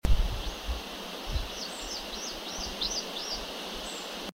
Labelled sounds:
White-collared Swift (Streptoprocne zonaris)
- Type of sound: flight call
- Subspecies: zonaris
- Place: Itararé, São Paulo, Brazil
- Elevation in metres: 750
- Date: 2011-08-31 07:00
- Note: FNJV 29916 - Casa da Floresta